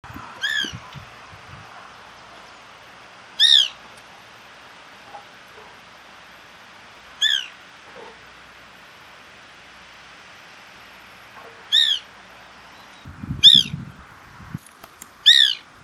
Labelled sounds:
White Woodpecker (Melanerpes candidus)
- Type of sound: song
- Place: Santa Rita do Novo Destino, Goiás, Chácara Jayrson, Brazil
- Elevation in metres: 500
- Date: 2018-11-16 16:30